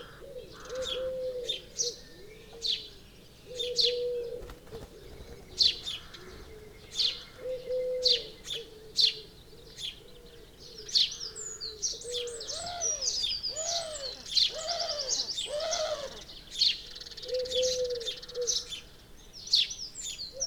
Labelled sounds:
Eurasian Tree Sparrow (Passer montanus)
- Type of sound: call